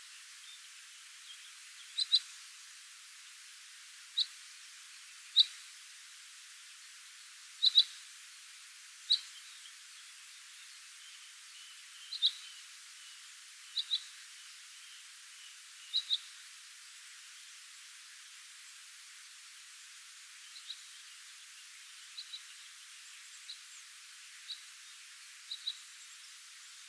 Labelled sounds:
Common Chaffinch (Fringilla coelebs)